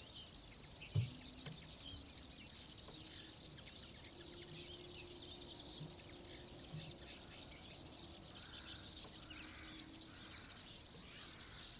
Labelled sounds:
European Serin (Serinus serinus)
- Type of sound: call